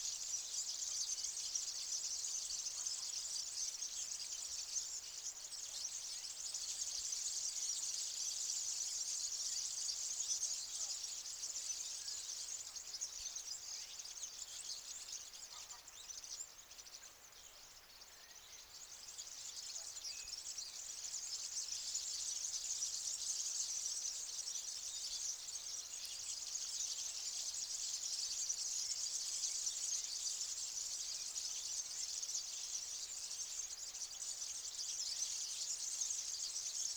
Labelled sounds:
European Serin (Serinus serinus)
- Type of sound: song